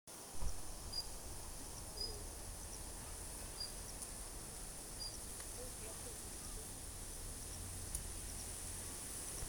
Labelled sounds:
Sakhalin Leaf Warbler (Phylloscopus borealoides)
- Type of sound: call
- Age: adult
- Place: Shanghai, Shanghai, China
- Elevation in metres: 0
- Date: 2021-09-11 13:03